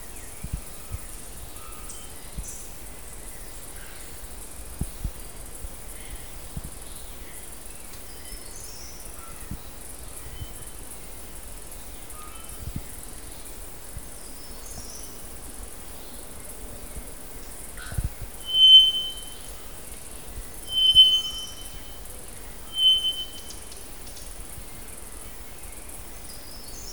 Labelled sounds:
Three-wattled Bellbird (Procnias tricarunculatus)
- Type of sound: song